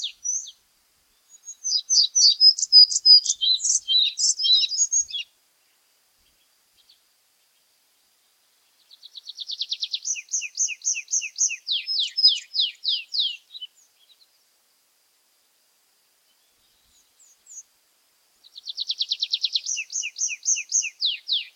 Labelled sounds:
Semicollared Flycatcher (Ficedula semitorquata)
- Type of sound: song